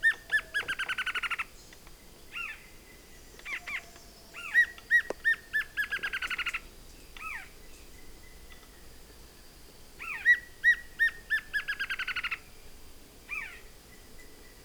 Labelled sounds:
Plain Antvireo (Dysithamnus mentalis)